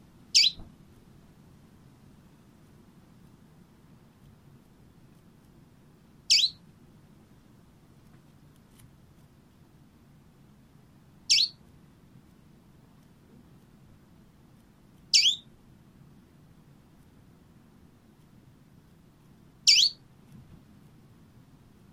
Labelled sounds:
Pallas's Leaf Warbler (Phylloscopus proregulus)
- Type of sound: call
- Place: Jurmalciems, Latvia
- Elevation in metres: 29
- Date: 2017-10-14 16:00
- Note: Bird was captured for ringing, calling while in holding box